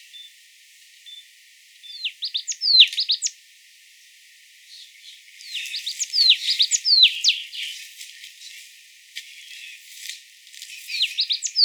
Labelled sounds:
Striped Pipit (Anthus lineiventris)
- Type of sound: song